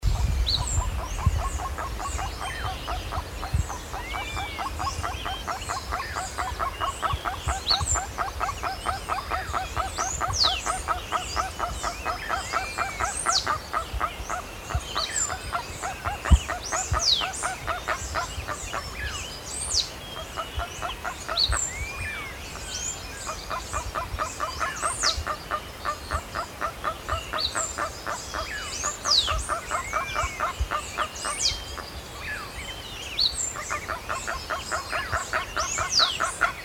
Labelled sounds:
Andean Guan (Penelope montagnii)
- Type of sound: call
- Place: Azuay: upper Yunguilla Valley, Ecuador
- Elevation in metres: 1670
- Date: 2008-03-12 06:00
- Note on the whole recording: Semi-arid scrub. The group usually stays in the humid forest above, but this quiet dawn they had ventured into the dry forest in the lower part of the reserve